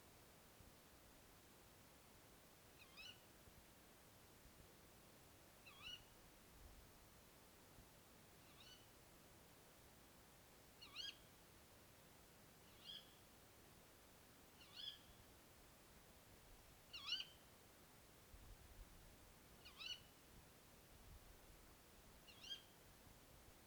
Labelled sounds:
Tawny Owl (Strix aluco)
- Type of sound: call
- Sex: female
- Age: adult
- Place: Scaldwell, Northamptonshire, United Kingdom
- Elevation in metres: 110
- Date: 2021-03-05 04:30
- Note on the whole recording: -Zoom H1 and Audio-Technica ATR6550x